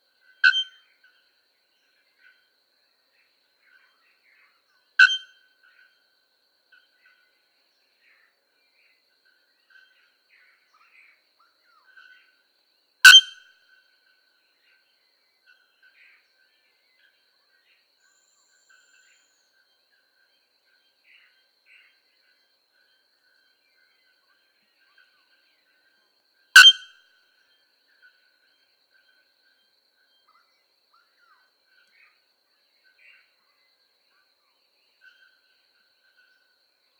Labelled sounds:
Bare-throated Bellbird (Procnias nudicollis)
- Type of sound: song